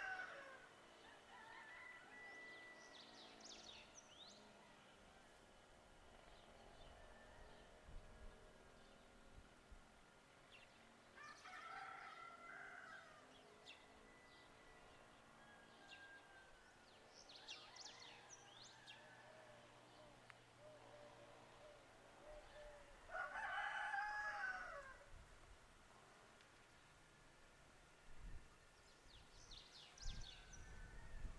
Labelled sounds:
House Bunting (Emberiza sahari)
- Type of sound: song